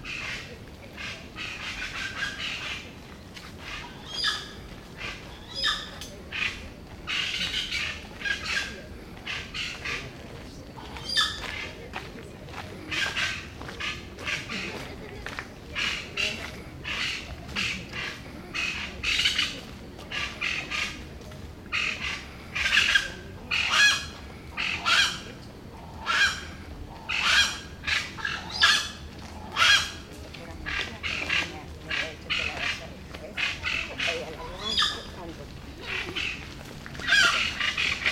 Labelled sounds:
Plain Chachalaca (Ortalis vetula)